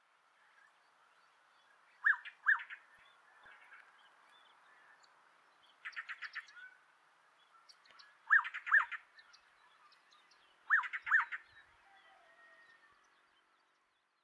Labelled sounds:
Yellow-crowned Gonolek (Laniarius barbarus)
- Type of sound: song
- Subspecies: barbarus
- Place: Station de recherche de SOTUBA, Bamako, Mali
- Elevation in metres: 320
- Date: 2016-04-09 08:30